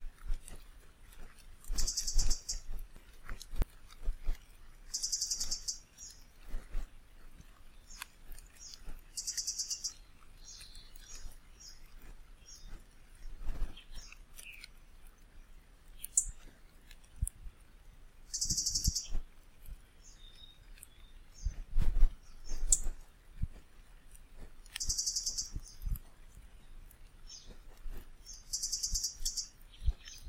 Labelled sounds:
Slaty-blue Flycatcher (Ficedula tricolor)
- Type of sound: call
- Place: Doi Pha Hom Pok National Park (near Mae Ai), Mae Ai District, Chiang Mai, Thailand
- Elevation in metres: 1500
- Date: 2013-02-09 09:30